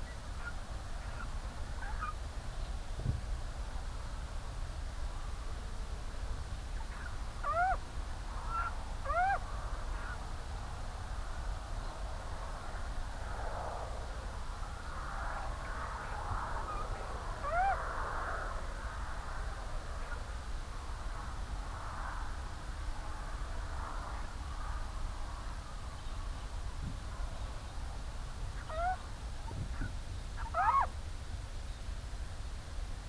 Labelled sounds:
Little Owl (Athene noctua)